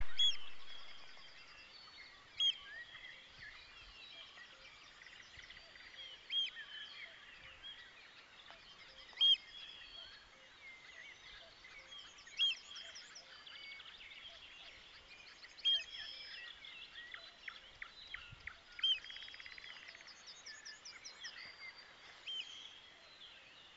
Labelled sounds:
Eurasian Oystercatcher (Haematopus ostralegus)
- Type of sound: flight call
- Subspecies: longipes
- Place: Poretskiy rayon, Chuvashia, Russian Federation
- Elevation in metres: 70
- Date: 2013-06-09 06:00